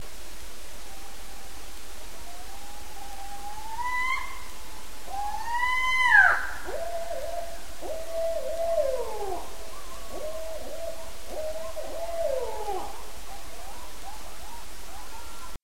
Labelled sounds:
Barred Owl (Strix varia)
- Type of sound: call, scream/whistle-shriek
- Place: Minnesota (near Houston), Houston County, Minnesota, United States
- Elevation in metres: 220
- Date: 2017-10-25 03:11